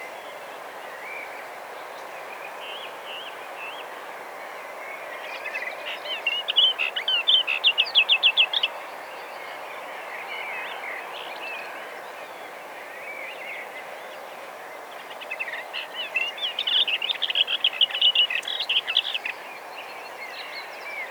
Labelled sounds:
Booted Warbler (Iduna caligata)
- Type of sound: song